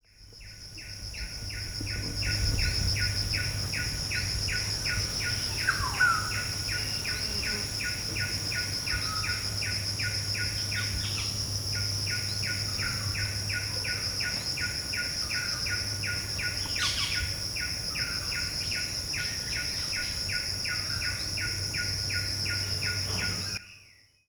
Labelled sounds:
Pin-striped Tit-Babbler (Mixornis gularis)